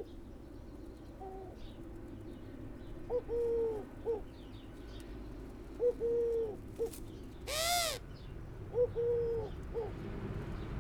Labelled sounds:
Eurasian Collared Dove (Streptopelia decaocto)